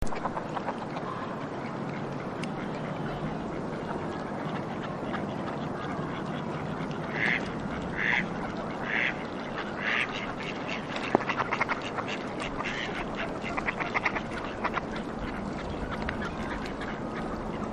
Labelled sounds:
Mallard (Anas platyrhynchos)
- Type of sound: call
- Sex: female, male
- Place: Domaine de Maizerets, Québec, Qc., Canada
- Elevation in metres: 10
- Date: 2019-01-16 10:30
- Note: Groupe de quelques dizaines de canards hivernant dans la rivière traversant le domaine. Bruits urbains en fond